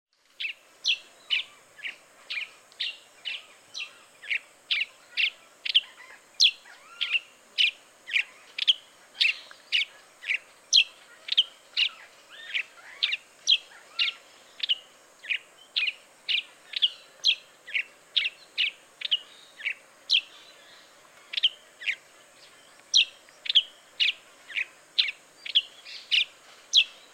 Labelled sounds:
Yellow-throated Sparrow (Gymnoris xanthocollis)
- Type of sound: song
- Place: Keoladeo National Park, Bharatpur, Rajasthan, India
- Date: 2019-04-06 16:30